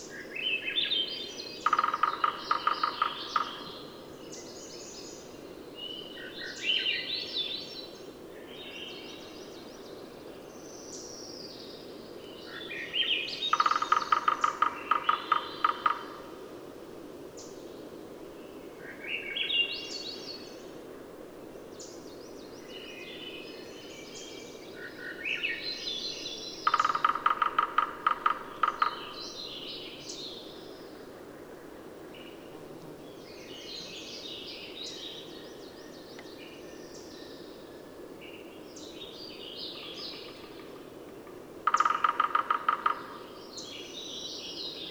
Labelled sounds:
Red-naped Sapsucker (Sphyrapicus nuchalis)
- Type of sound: drumming